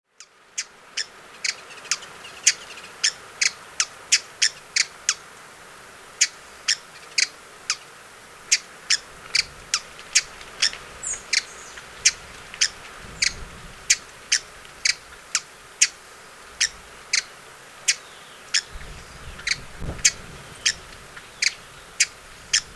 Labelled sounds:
Hooded Visorbearer (Augastes lumachella)
- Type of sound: canto
- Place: Morro do Pai Inácio, Brazil
- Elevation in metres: 950
- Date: 2018-03-27 07:00